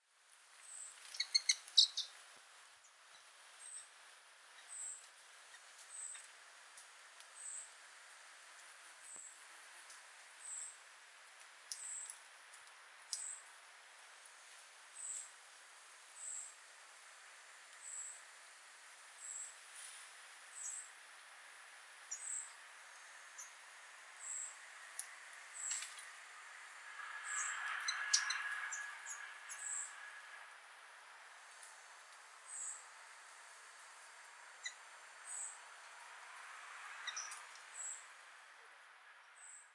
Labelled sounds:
Little Yellow Flycatcher (Erythrocercus holochlorus)
- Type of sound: call
- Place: Diani, Kwale County, Kenya
- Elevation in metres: 20
- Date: 2020-01-27 13:00
- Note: A few soft contact calls by 1-2 birds feeding mid-stratum. High-pitched calls in background are juv. Bearded Scrub-Robin begging